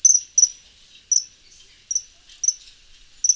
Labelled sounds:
Common Kingfisher (Alcedo atthis)
- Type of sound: call
- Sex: female
- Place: Ezor Akko (near Acre), Akko, North District, Israel
- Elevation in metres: 10
- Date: 2019-03-25 13:30